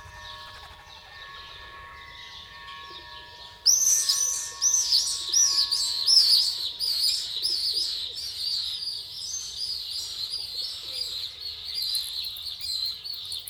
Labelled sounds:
Pallid Swift (Apus pallidus)